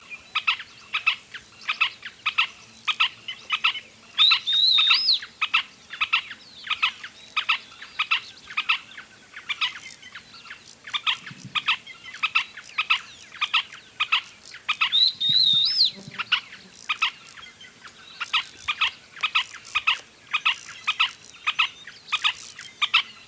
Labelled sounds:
Red-shouldered Spinetail (Synallaxis hellmayri)